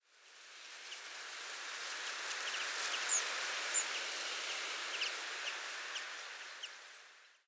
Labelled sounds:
Olive-backed Pipit (Anthus hodgsoni)
- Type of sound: flight call
- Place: Egmond-Binnen, Bergen, Noord-Holland, Netherlands
- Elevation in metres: 10
- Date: 2018-10-06 06:30
- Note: Bird seen but no details noted other than that it was a 'tree pipit'